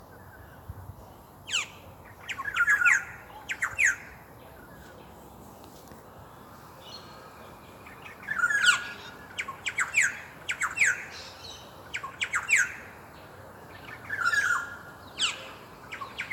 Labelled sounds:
Australasian Figbird (Sphecotheres vieilloti)
- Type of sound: song
- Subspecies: vieilloti
- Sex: male
- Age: adult
- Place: Aspley, Brisbane City, Queensland, Australia
- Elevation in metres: 30
- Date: 2020-10-07 08:52
- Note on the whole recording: single male in treetop, singing